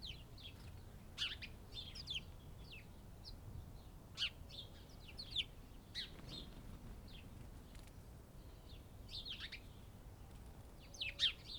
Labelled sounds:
House Sparrow (Passer domesticus)
- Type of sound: call